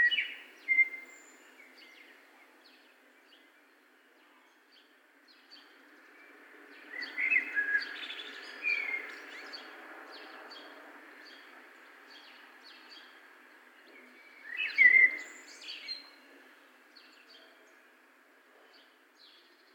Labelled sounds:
Common Blackbird (Turdus merula)
- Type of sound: song